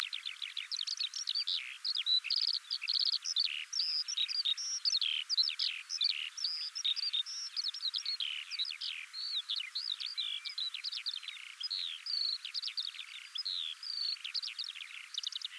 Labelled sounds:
Eurasian Skylark (Alauda arvensis)
- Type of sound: song
- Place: Main-Kinzig-Kreis (near Niederdorfelden), Darmstadt, Hessen, Germany
- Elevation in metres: 150
- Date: 2024-03-17 11:00